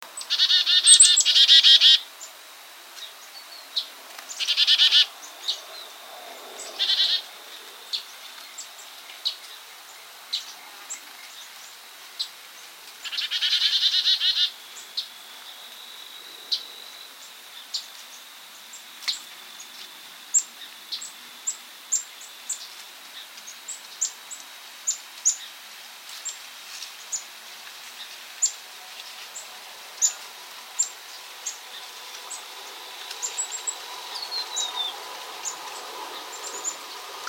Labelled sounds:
Black-capped Chickadee (Poecile atricapillus)
- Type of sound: call
- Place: Smith Bybee Wetlands, North Portland, Multnomah County, Oregon, United States
- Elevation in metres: 0
- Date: 2019-08-31 15:20